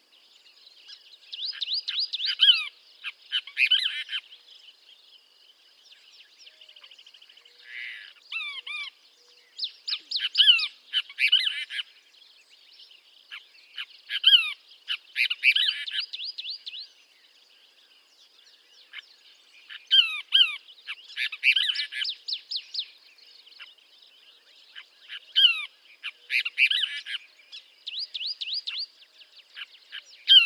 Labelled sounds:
Cassin's Kingbird (Tyrannus vociferans)
- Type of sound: dawn song